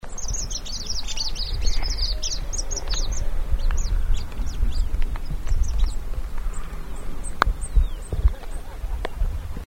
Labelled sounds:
Glossy Flowerpiercer (Diglossa lafresnayii)
- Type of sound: song
- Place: Parque Natural Sumapaz, Laguna de Chisaca, Colombia
- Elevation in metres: 3800
- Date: 2011-08-15 08:00